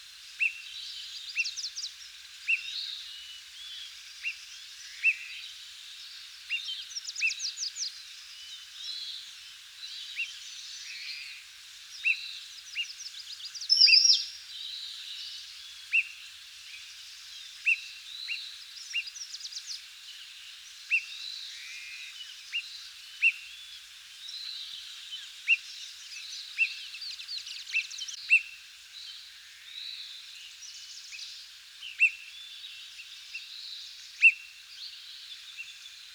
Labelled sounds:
Greater Pewee (Contopus pertinax)
- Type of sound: song
- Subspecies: pertinax
- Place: San Pablo Etla, San Pablo Etla, Oaxaca, Mexico
- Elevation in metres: 1600
- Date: 2022-06-18 08:41